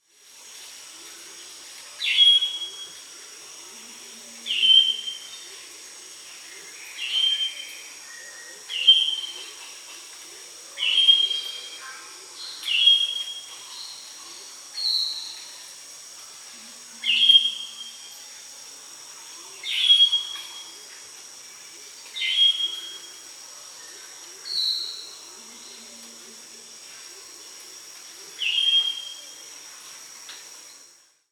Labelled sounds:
Golden Myna (Mino anais)
- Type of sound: call
- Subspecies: anais
- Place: near Malagufuk, Klasow Valley, Sorong, Papua Barat, Indonesia
- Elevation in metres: 100
- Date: 2019-08-18 15:00